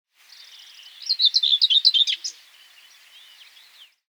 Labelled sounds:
Common Whitethroat (Curruca communis)
- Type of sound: song
- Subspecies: volgensis
- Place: Belaya Uba, Ridder, Kazakhstan
- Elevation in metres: 750
- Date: 2013-06-30 08:30